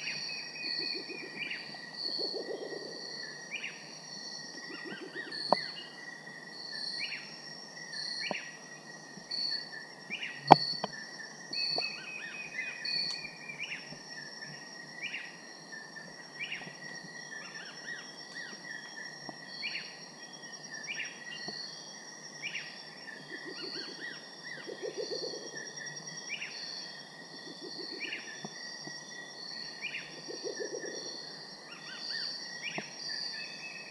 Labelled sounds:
Tawny-browed Owl (Pulsatrix koeniswaldiana)